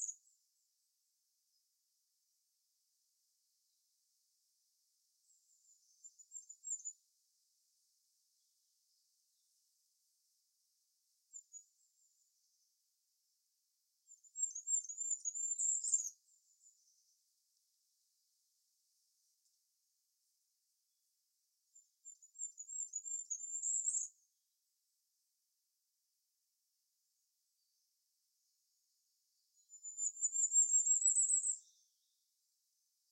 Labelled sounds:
Common Firecrest (Regulus ignicapilla)
- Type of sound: song